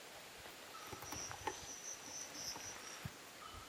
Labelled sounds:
Neotropical Palm Swift (Tachornis squamata)
- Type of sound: flight call, song
- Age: adult
- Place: Porto Franco, Maranhão Ecopousada Brasil, Brazil
- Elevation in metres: 280
- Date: 2022-12-01 10:12
- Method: in the hand